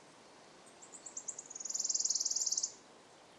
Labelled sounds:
Wood Warbler (Phylloscopus sibilatrix)
- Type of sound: song
- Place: Sobibór Forest, Włodawa, włodawski, lubelskie, Poland
- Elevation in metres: 170
- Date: 2021-05-12 19:05
- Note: automatic recorder SM4, wet mixed forest